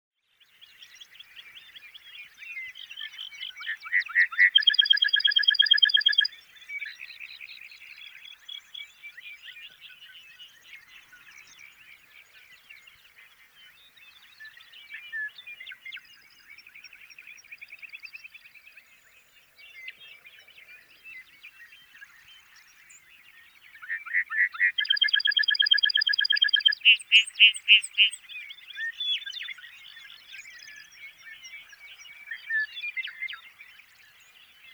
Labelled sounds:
Lark Bunting (Calamospiza melanocorys)
- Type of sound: song
- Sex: male
- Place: Table Mt Wildlife Habitat Management Area, Torrington, Wyoming, United States
- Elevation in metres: 1300
- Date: 2013-05-18 07:28